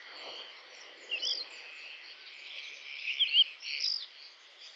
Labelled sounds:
Woodlark (Lullula arborea)
- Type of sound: flight call
- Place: Guzargues, Hérault, Occitanie, France
- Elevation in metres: 140
- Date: 2017-06-27 20:00